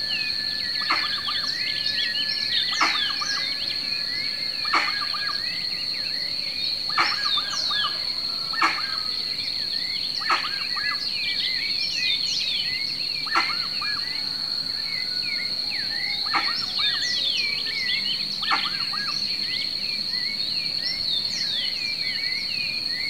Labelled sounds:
Yungas Guan (Penelope bridgesi)
- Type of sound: call